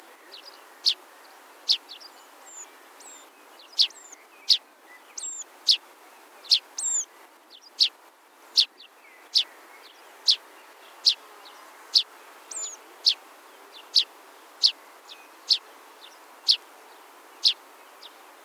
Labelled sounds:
Eurasian Tree Sparrow (Passer montanus)
- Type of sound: call, song
- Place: Gemeinde Koblach (near Koblach), Feldkirch, Vorarlberg, Austria
- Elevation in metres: 420
- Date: 2021-04-25 10:30